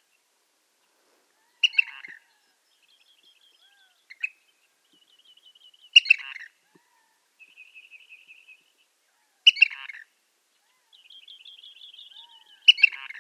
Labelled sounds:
Ash-throated Flycatcher (Myiarchus cinerascens)